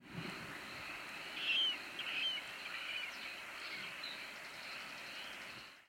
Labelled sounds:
Water Rail (Rallus aquaticus)
- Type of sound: nocturnal flight call
- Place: Marais de Remoules (Camargue), Arles, Bouches-du-Rhone, France
- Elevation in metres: 0
- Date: 2020-06-01 00:00